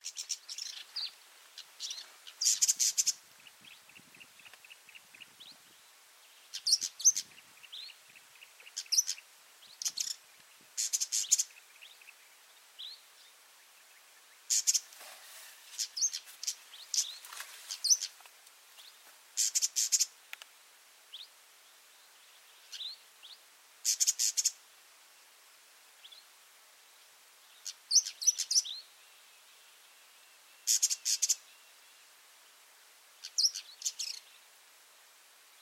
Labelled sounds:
Karoo Scrub Robin (Cercotrichas coryphoeus)
- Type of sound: song
- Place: Aberdeen Plain, Western District, Eastern Cape, South Africa
- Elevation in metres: 240
- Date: 2019-05-10 14:00
- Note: Bird seen calling from the top of a bush on a calm autumn day